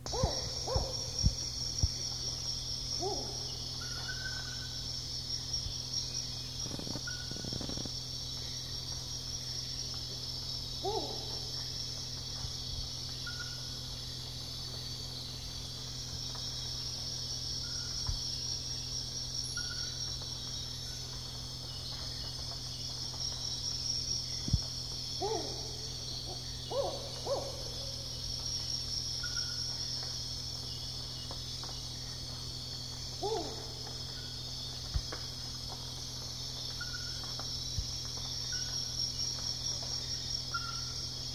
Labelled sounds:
Black-banded Owl (Strix huhula)
- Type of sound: song
- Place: Sacha Lodge, Rio Napo, Orellana, Ecuador
- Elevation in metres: 240
- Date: 2001-05-01 03:30